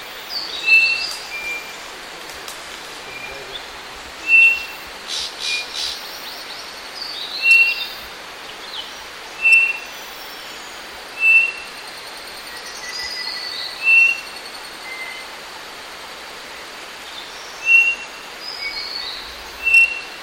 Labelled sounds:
Maroon-breasted Philentoma (Philentoma velata)